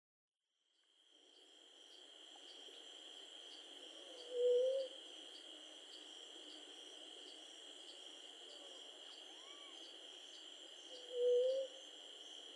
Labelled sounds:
White-tipped Dove (Leptotila verreauxi)
- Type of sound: song
- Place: Panato - Awala - French Guiana, French Guiana
- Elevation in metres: 0
- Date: 2011-06-24 18:40